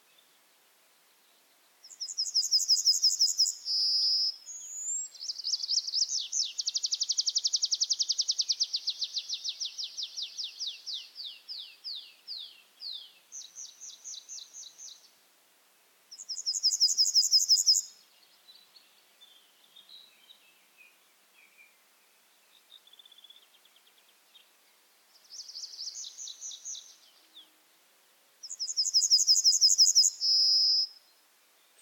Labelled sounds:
Yellowhammer (Emberiza citrinella)
- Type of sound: song